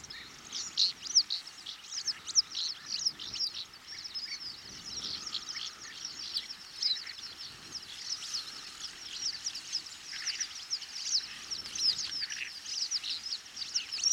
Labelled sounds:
Calandra Lark (Melanocorypha calandra)
- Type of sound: flight call